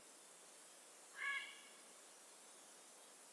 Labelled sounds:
Grey Heron (Ardea cinerea)
- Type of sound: call? or flight call?
- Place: Bobingen / Schwettinger -in Bayern, Germany
- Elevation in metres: 516
- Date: 2020-10-23